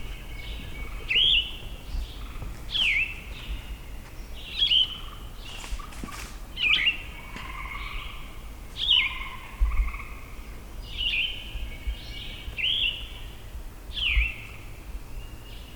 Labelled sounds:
Yellow-throated Vireo (Vireo flavifrons)
- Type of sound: song
- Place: Lawrence Woods SNP, United States
- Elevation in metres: 320
- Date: 2018-05-06 12:50
- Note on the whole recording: Natural vocalizations from the boardwalk